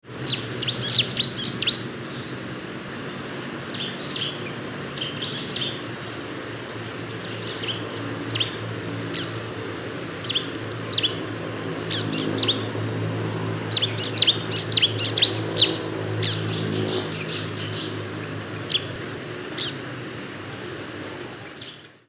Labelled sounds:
Bar-winged Prinia (Prinia familiaris)
- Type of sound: call
- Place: Gerokgak, Buleleng, Bali, Indonesia
- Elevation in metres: 0
- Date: 2009-07-26
- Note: Two birds in territorial dispute. Motorbike noise in the background. Recording equipment: Telinga Pro 7 Stereo Dat mic, Tascam HD P2